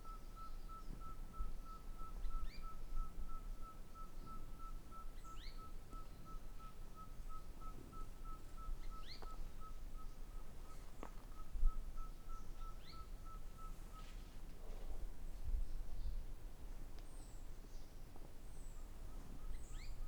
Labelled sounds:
Andean Pygmy Owl (Glaucidium jardinii)